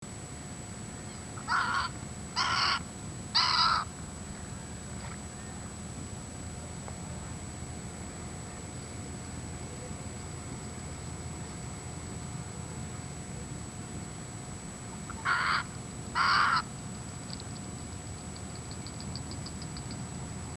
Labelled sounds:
Snowy Egret (Egretta thula)
- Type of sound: call
- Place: Vale do Canal São Gonçalo - Rio Grande, Rio Grande do Sul, Brazil
- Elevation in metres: 0
- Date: 2007-08-05 10:10